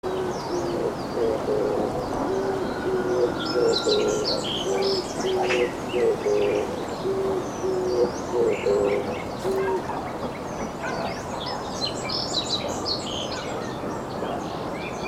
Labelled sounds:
Oriental Turtle Dove (Streptopelia orientalis)
- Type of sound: song
- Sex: male
- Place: Sibirtsevo, Chernigovskiy rayon, Primorskiy kray, Russian Federation
- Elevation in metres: 70
- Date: 2015-04-30 07:30